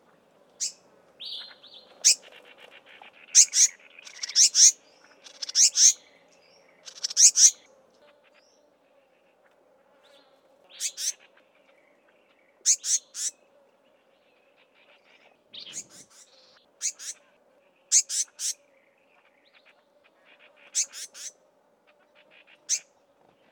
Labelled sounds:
Blue-mantled Crested Flycatcher (Trochocercus cyanomelas)
- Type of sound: song
- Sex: male
- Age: adult
- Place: Ndlambe Local Municipality (near Boesmansriviermond), Western District, Eastern Cape, South Africa
- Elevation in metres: 10
- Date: 2022-07-01 09:00
- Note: Male bird seen singing from thick bushes on the edge of a coastal forest beside the Bushmans River in mid winter